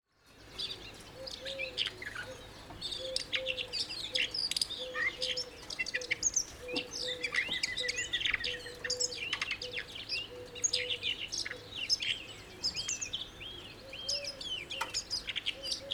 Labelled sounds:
Alpine Accentor (Prunella collaris)
- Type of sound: subsong
- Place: Cordes-sur-Ciel, Tarn, Occitanie, France
- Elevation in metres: 280
- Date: 2023-03-12 09:05